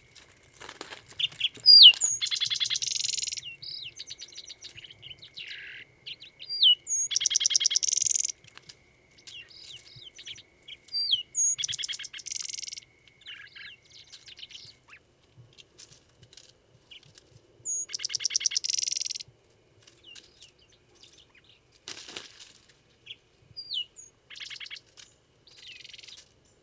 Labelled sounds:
Green-tailed Towhee (Pipilo chlorurus)
- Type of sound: song